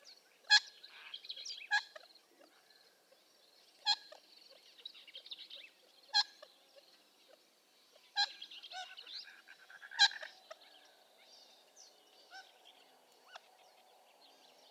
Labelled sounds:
Gambel's Quail (Callipepla gambelii)